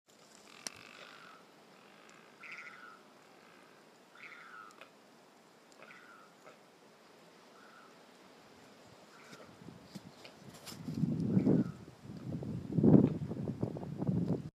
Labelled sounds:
Fuegian Steamer Duck (Tachyeres pteneres)
- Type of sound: call
- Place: Parque Nacional Tierra del Fuego, Ushuaia, Tierra del Fuego, Argentina
- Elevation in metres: 10
- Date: 2015-01-21 21:00
- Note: This was a pair of ducks swimming away from us toward the rest of their small flock of about 30. They had been feeding on the shore of a small bay prior to being flushed back into the water by our approach. They were about 30ft away